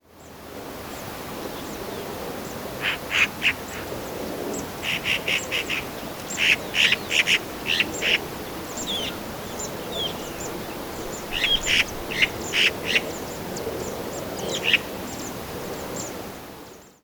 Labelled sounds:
Eurasian Magpie (Pica pica)
- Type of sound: call
- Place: Marjal dels Moros (Sagunt), Valencia, Comunidad Valenciana, Spain
- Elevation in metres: 0
- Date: 2020-06-11 08:26
- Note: Entorno de campos abandonados con árboles y arbustos aislados, en el perímetro del marjal